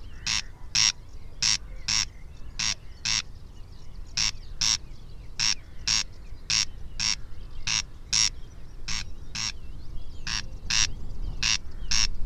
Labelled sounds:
Corn Crake (Crex crex)
- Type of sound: song